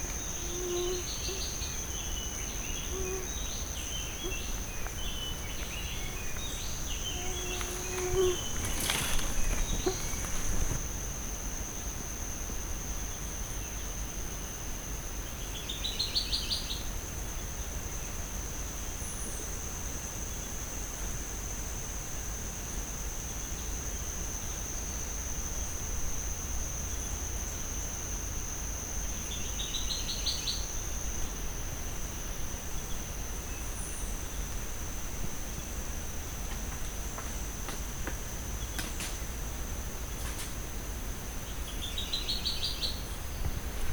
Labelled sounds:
Wedge-billed Woodcreeper (Glyphorynchus spirurus)
- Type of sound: song